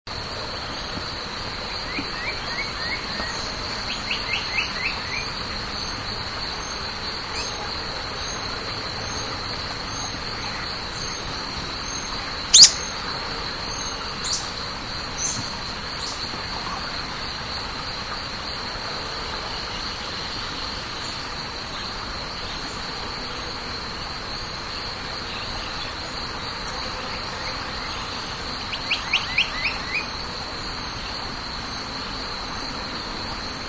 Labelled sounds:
Red-billed Scythebill (Campylorhamphus trochilirostris)
- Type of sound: song
- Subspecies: thoracicus
- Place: Cerro Blanco Reserva, Guayas, Ecuador
- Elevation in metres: 50
- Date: 2002-08-05 13:00